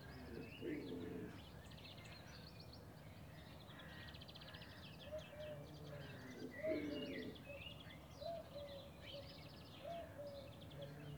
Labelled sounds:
Common Wood Pigeon (Columba palumbus)